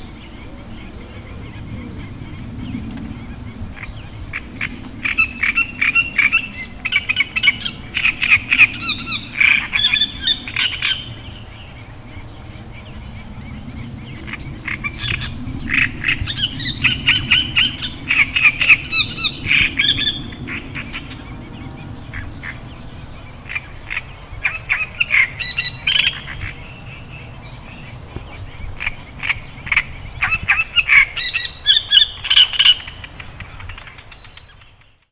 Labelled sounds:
Great Reed Warbler (Acrocephalus arundinaceus)
- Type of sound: song